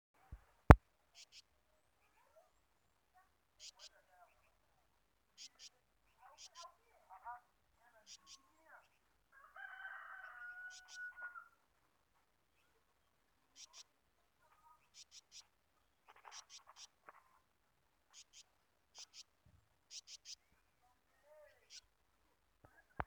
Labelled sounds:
Tawny-flanked Prinia (Prinia subflava)
- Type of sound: call
- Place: kwakilusu, oloitoktok, Kenya
- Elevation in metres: 1400
- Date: 2018-09-30 07:47